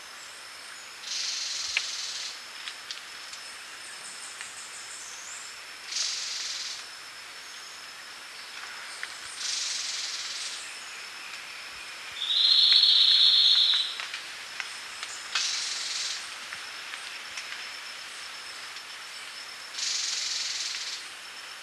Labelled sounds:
Scalloped Antbird (Myrmoderus ruficauda)